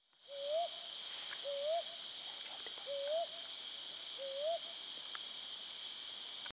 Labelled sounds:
Brown Hawk-Owl (Ninox scutulata)
- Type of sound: call
- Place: Tansa, Thane, Maharashtra, India
- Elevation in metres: 90
- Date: 2014-12-07 00:30